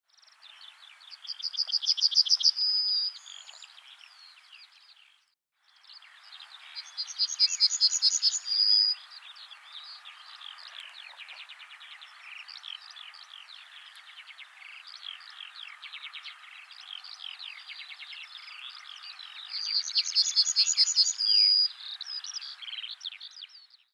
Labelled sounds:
Yellowhammer (Emberiza citrinella)
- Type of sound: song
- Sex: male
- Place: Gmina Lipowiec Kościelny (near Turza Wielka), Mława County, Masovian Voivodeship, Poland
- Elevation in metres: 120
- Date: 2014-04-08 13:00